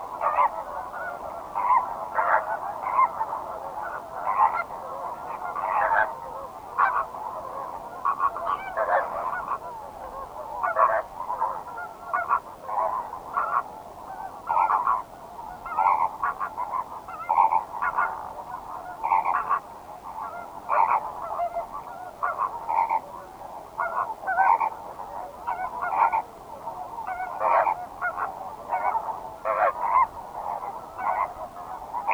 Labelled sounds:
Greater Flamingo (Phoenicopterus roseus)
- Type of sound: call